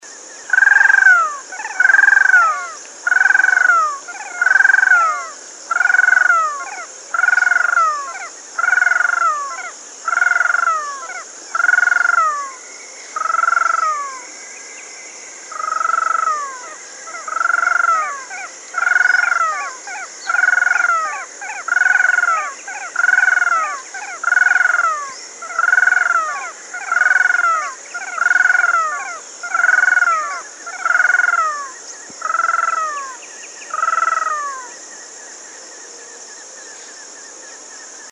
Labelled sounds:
Ash-throated Crake (Mustelirallus albicollis)
- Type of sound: song
- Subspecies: albicollis
- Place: Reserva Ecológica de Guapiaçu, RJ, Brazil
- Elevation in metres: 30
- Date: 2005-04-07 16:00